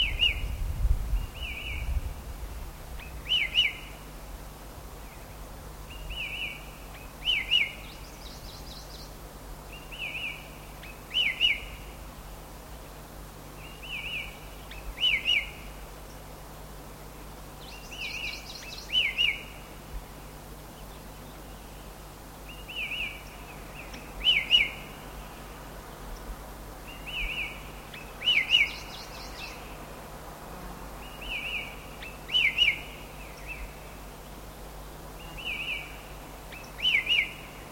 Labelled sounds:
Elliot's Laughingthrush (Trochalopteron elliotii)
- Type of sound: song
- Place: Jiuzhaigou, China
- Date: 1999-05-24
- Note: Previously published on AVoCet as AV5142. Certainty: 100%. ID determined by: not specifically indicated; recordist normally sees birds recorded and indicates if any question; matches AV 3989. GPS: xeno-canto